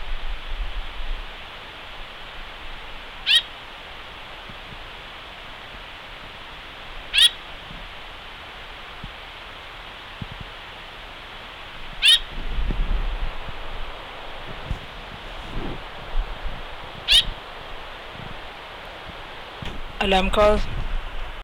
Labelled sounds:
Austral Thrush (Turdus falcklandii)
- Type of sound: alarm call